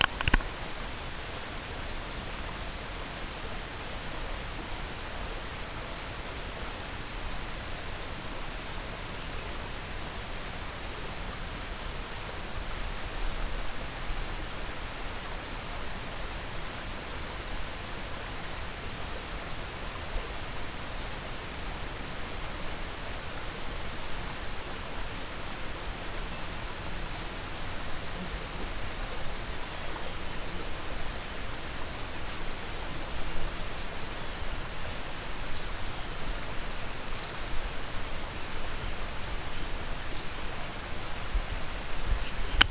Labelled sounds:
Hylocitrea (Hylocitrea bonensis)
- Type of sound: call
- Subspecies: bonensis
- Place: Anaso Track, Lore Lindu National Park, Sulawesi, Indonesia
- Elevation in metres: 1700
- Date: 2017-08-20 10:00
- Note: This is the original recording without modifications. The bird was part of a feeding party of about 10-15 Hylocitreas that were feeding on small berries. All the three different calls heard in the recording is from the same bird. The birds were found along the Anaso track about 1 km beyond the top